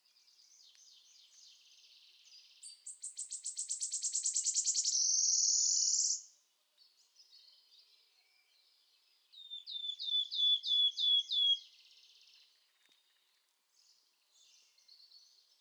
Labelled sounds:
Wood Warbler (Phylloscopus sibilatrix)
- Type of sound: song
- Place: Forêt Domaniale des Trois Pignons (near Arbonne-la-Forêt), Seine-et-Marne, Île-de-France, France
- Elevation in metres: 70
- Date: 2019-05-19 07:00